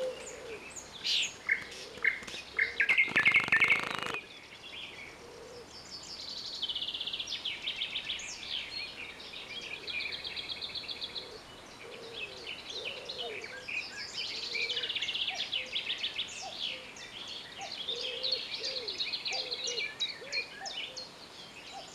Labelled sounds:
Common Cuckoo (Cuculus canorus)
- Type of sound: song